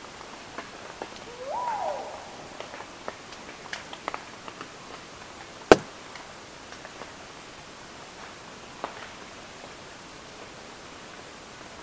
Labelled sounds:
African Wood Owl (Strix woodfordii)
- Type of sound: call